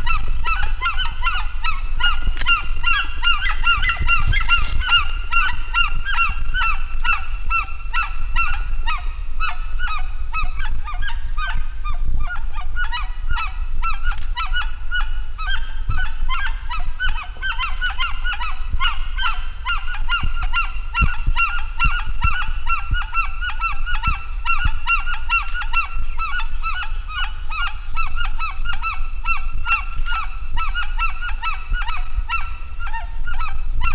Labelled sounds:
White-winged Guan (Penelope albipennis)
- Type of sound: call
- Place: Quebrada Limon, Lambayeque, Peru
- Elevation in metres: 400
- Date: 2005-08-16 7:25
- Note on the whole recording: Call from two birds perched in a tree top